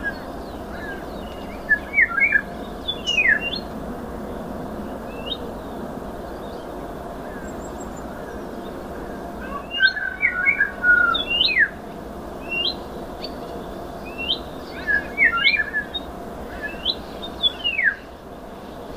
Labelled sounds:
Common Redstart (Phoenicurus phoenicurus)
- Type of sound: call